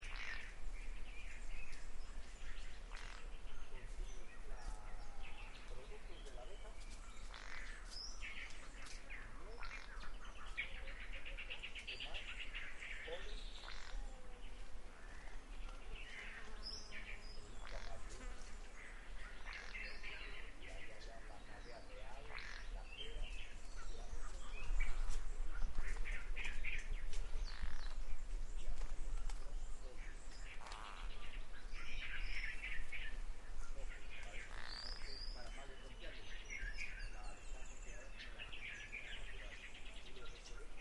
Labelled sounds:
Croaking Ground Dove (Columbina cruziana)
- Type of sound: song
- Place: Chaparri Lodge, Lambayeque, Peru
- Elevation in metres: 440
- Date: 2011-05-10 10:33
- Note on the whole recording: croaks and farts by a solo bird. some human conversation in the background